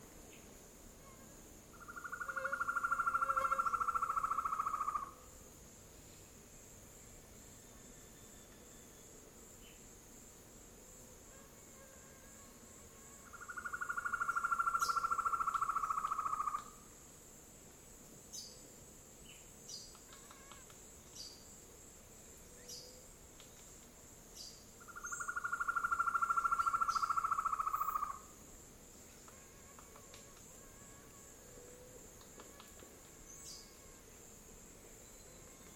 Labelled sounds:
Masked Antpitta (Hylopezus auricularis)
- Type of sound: song
- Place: Puerto Hamburgo, Riberalta, Beni, Bolivia
- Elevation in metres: 155
- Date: 2011-09-17 09:19
- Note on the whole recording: Individual #9. After playback. Distance to mic. 7m, seen singing 1.5m above ground